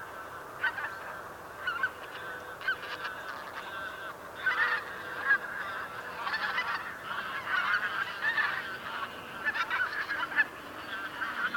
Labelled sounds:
Tundra Bean Goose (Anser serrirostris)
- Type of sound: call